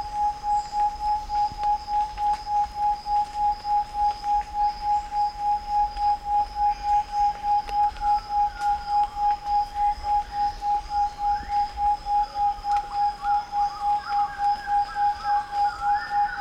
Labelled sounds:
Piping Bellbird (Ornorectes cristatus)
- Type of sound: song